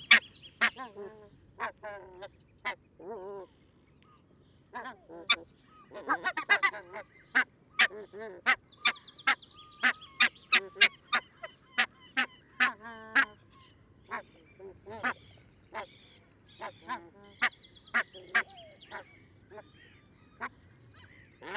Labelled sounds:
Barnacle Goose (Branta leucopsis)